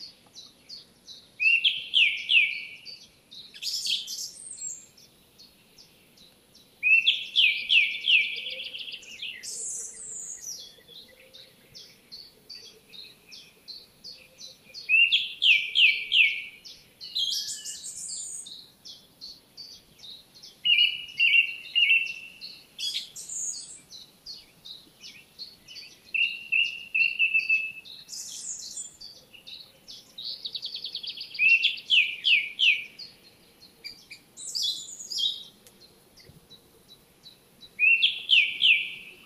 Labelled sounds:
Song Thrush (Turdus philomelos)
- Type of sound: song